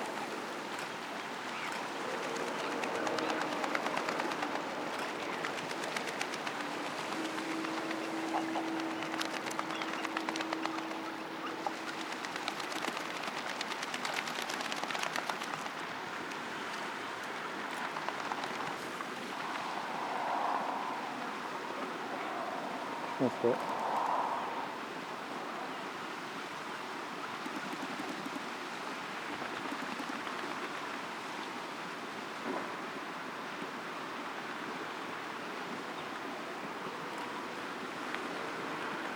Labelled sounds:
Common Eider (Somateria mollissima)
- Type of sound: call
- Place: Blönduós, Northwestern Region, Iceland
- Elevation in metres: 0
- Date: 2018-07-25 10:00